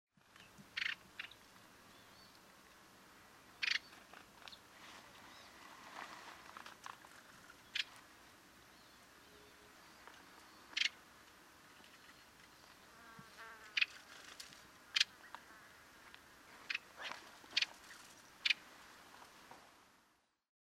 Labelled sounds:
Grey-headed Batis (Batis orientalis)
- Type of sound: call
- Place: Awash National Park, Ethiopia
- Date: 2015-12-05 17:00